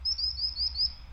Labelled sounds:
Common Sandpiper (Actitis hypoleucos)
- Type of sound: call
- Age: adult
- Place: Froschgrundsee, Rödental, Oberfranken, Bayern, Germany
- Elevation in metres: 340
- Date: 2021-08-04 07:00